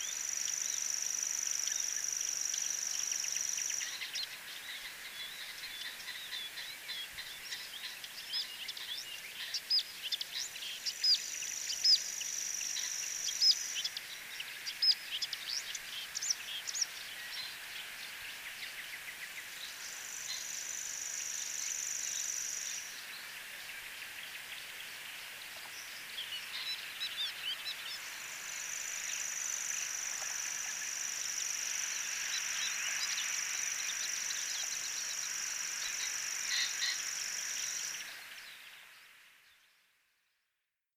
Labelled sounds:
Common Grasshopper Warbler (Locustella naevia)
- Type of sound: song